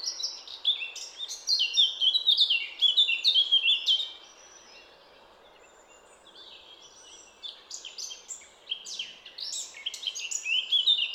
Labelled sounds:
Eurasian Blackcap (Sylvia atricapilla)
- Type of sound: song